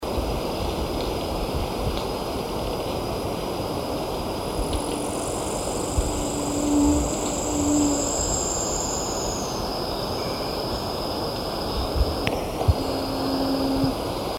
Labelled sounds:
Black-throated Brilliant (Heliodoxa schreibersii)
- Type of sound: song
- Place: Morona-Santiago: w-slope Cord. de Cutucú, Ecuador
- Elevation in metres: 1340
- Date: 2002-08-23 16:55